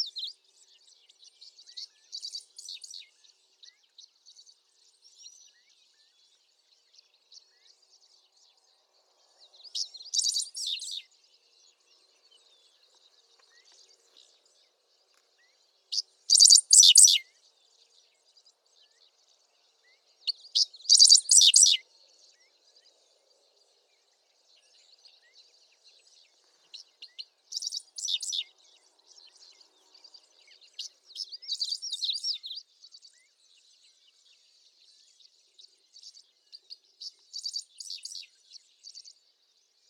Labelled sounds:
Dickcissel (Spiza americana)
- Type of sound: song